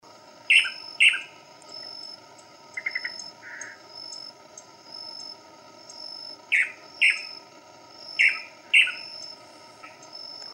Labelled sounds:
Blue Manakin (Chiroxiphia caudata)
- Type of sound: song
- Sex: male
- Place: Rio Preto, Itanhaém, São Paulo State, Brazil
- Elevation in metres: 10
- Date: 2012-03-12 09:30